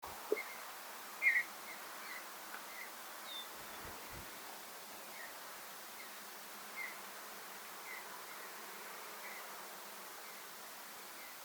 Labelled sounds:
Mountain Bluebird (Sialia currucoides)
- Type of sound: call
- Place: Opal City, Crooked River National Grasslands, Jefferson County, Oregon, United States
- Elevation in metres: 950
- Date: 2018-06-09 14:43